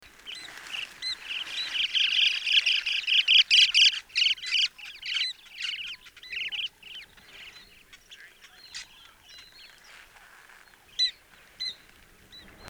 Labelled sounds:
Grey-capped Social Weaver (Pseudonigrita arnaudi)
- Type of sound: call
- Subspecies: australoabyssinicus
- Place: Soda Plain, Ethiopia
- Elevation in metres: 1500
- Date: 2015-01-06 08:00
- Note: calls from a small flock of this species moving through open thornscrub with a few taller trees